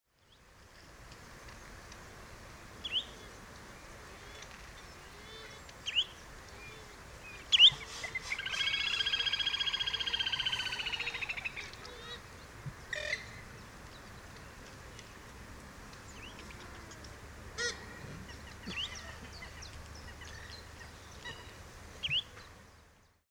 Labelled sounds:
Spotted Redshank (Tringa erythropus)
- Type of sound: call, flight call
- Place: Montsià (near Riumar), Tarragona, Catalunya, Spain
- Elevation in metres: 0
- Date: 2022-01-22 15:00